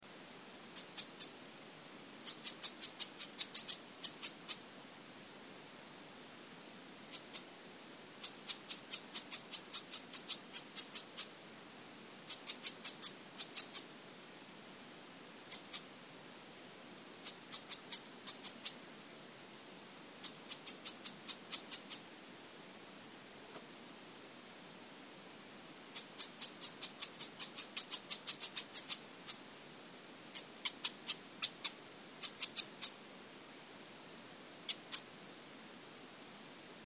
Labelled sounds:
Red-backed Shrike (Lanius collurio)
- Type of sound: call
- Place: cevennes, France
- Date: 2010-08-03